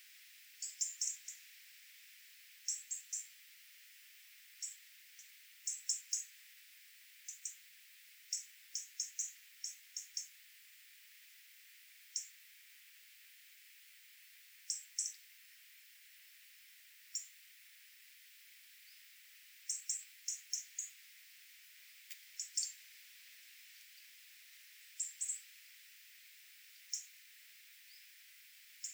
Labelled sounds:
European Robin (Erithacus rubecula)
- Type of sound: call